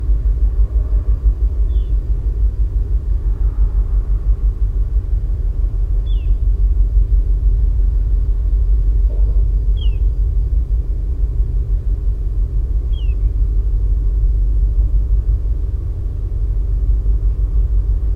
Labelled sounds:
Little Ringed Plover (Charadrius dubius)
- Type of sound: nocturnal flight call
- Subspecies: curonicus
- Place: Devesa de L'Albufera, Valencia, Spain
- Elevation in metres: 0
- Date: 2022-07-21 05:30